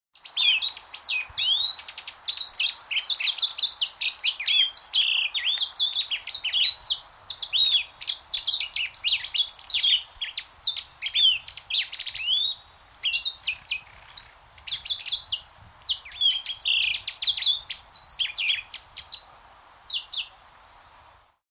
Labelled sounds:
Pale-naped Brushfinch (Atlapetes pallidinucha)
- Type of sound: song
- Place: Paramo Soata-Belen, Boyaca, Colombia
- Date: 2010-01-08 06:30